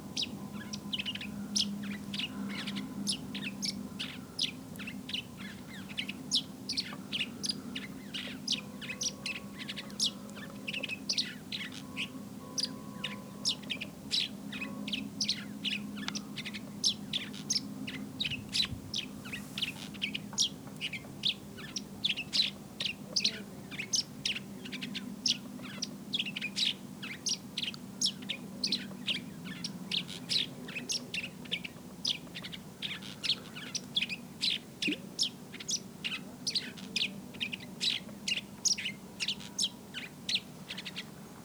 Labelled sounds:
Yellow-throated Sparrow (Gymnoris xanthocollis)
- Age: adult
- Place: Tal Chapar, Rajasthan, India
- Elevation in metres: 300
- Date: 2023-01-17 10:30